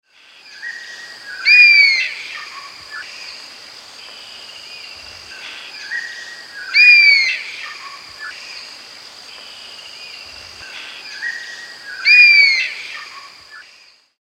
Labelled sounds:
Crested Honey Buzzard (Pernis ptilorhynchus)
- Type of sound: call
- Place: Huai Hong Khrai, nr Chiang Mai, Thailand
- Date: 2002-03-08